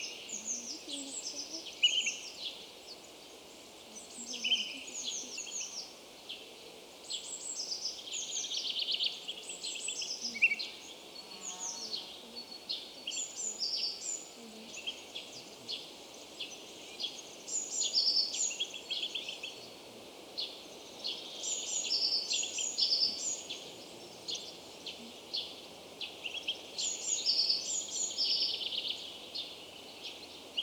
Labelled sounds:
Booted Eagle (Hieraaetus pennatus)